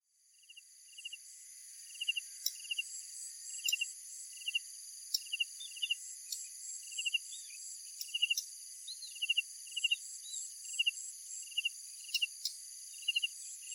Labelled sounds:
Black-browed Reed Warbler (Acrocephalus bistrigiceps)
- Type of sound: call
- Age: adult
- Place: Chui Chak Paddyfields, Perak, Malaysia
- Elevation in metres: 20
- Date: 2024-01-06 07:30